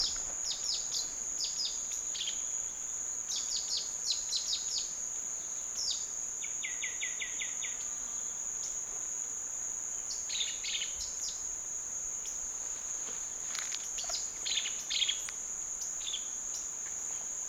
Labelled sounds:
Social Flycatcher (Myiozetetes similis)
- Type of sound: call, subsong
- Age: adult
- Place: Guarayos, Departamento de Santa Cruz, Bolivia
- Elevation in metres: 260
- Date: 2021-05-03 11:05
- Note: we checked ID by playback, I find it difficult to tell from Rusty-margined Flycatcher